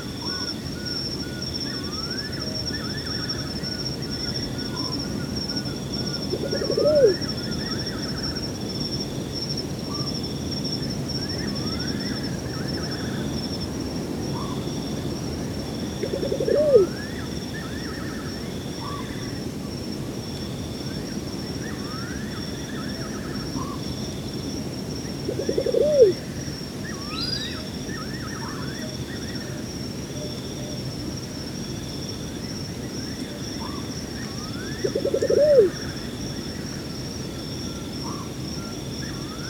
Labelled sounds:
Southern White-faced Owl (Ptilopsis granti)
- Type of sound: song